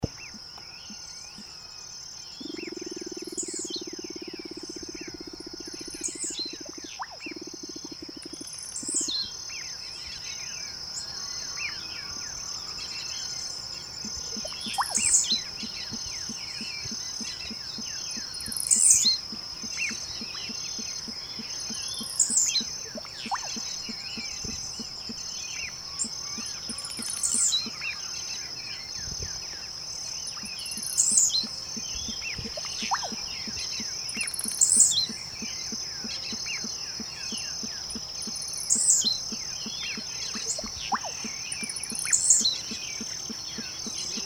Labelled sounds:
Paint-billed Crake (Neocrex erythrops)
- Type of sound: call
- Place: Iberia, Madre de Dios, Peru
- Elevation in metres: 300
- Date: 2011-11-15 05:25
- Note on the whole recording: Response to more playback (same bird as XC91320, XC91321) from one of two birds in grassy field edge. Unseen